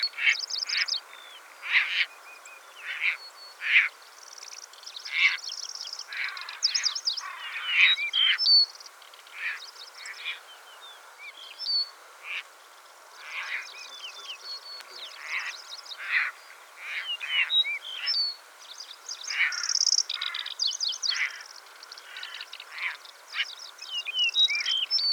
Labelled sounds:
Caspian Tern (Hydroprogne caspia)
- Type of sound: flight call
- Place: Slyudyansky District, Irkutskaya oblast', Russian Federation
- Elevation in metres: 460
- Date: 2019-06-19 06:00